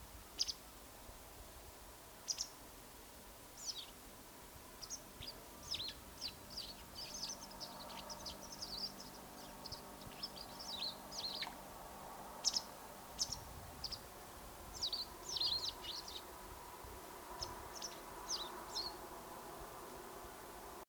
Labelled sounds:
White Wagtail (Motacilla alba)
- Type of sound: song